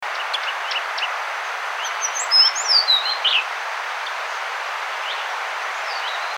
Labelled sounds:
Crested Bunting (Emberiza lathami)
- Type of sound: song
- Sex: male
- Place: Mishmi Hills, nr Roing town, Arunachal Pradesh, India
- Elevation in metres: 600
- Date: 2013-04-13 06:00